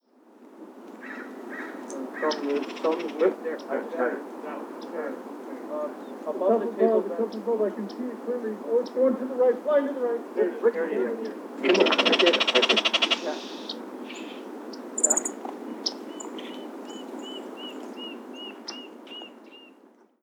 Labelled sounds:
Streak-backed Oriole (Icterus pustulatus)
- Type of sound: call
- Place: Los Osos, Montana de Oro Campground, San Luis Obispo County, California, United States
- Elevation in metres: 20
- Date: 2020-11-14 11:48